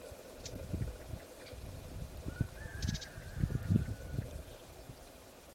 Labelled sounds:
Lesser Whitethroat (Curruca curruca)
- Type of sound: call
- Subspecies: blythi
- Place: Vy-le-Ferroux, Haute-Saône, Bourgogne-Franche-Comté, France
- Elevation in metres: 220
- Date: 2020-09-07 17:00
- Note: probable blythi/halimodendri oiseau capturé, bagué, analyse ADN en cours